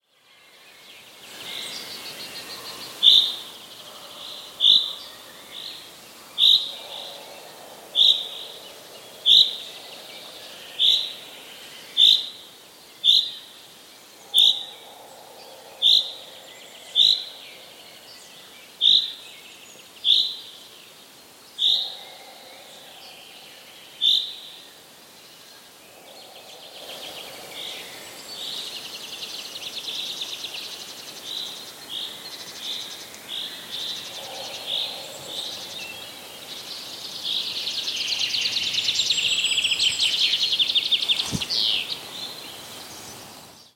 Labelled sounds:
Common Chaffinch (Fringilla coelebs)
- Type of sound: call, song
- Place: Gmina Twardogóra (near Gola Wielka), Oleśnica County, Lower Silesian Voivodeship, Poland
- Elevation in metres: 240
- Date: 2019-04-08 19:00